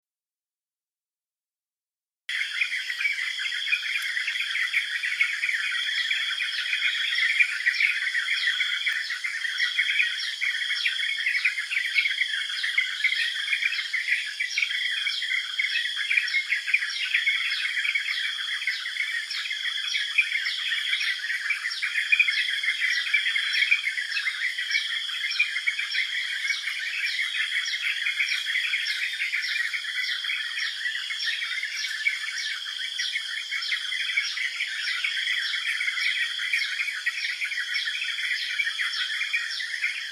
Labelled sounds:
Yellow-vented Bulbul (Pycnonotus goiavier)
- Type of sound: song
- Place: Kuala Tahan, Guesthouse besides the mosque, Jerantut District, Pahang, Malaysia
- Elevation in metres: 80
- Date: 2005-02-21 07:00
- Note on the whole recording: from now every morning a group of Y. V. Bulbuls sings in a tree just before our window for more than 10 minutes, without break. House cock in the background und litte birds (heard) which until now I couldn't identify